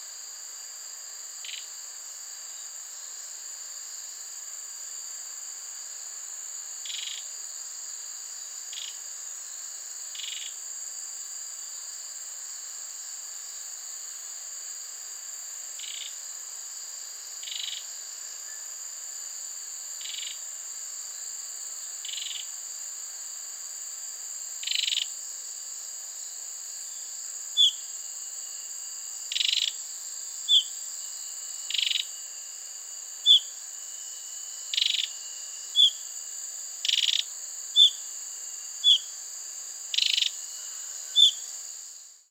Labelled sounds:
Yellow-rumped Flycatcher (Ficedula zanthopygia)
- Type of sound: call